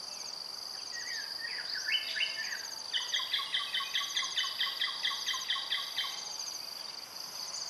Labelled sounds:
Greater Racket-tailed Drongo (Dicrurus paradiseus)
- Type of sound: song
- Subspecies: paradiseus
- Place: Tambon Ploi Waen, Amphoe Tha Mai, Chang Wat Chanthaburi, Thailand
- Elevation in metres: 70
- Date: 2019-08-21 08:25